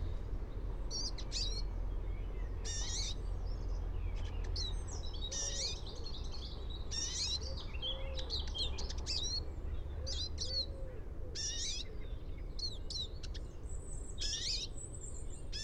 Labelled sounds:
Eurasian Siskin (Spinus spinus)